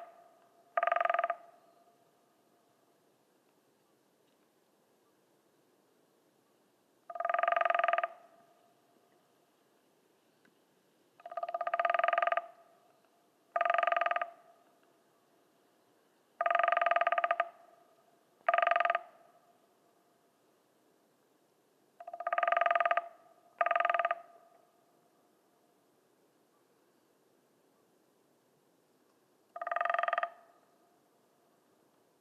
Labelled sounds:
Arizona Woodpecker (Leuconotopicus arizonae)
- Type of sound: drumming